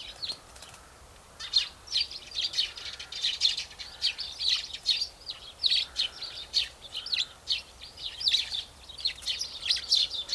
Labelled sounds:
Eurasian Tree Sparrow (Passer montanus)
- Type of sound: call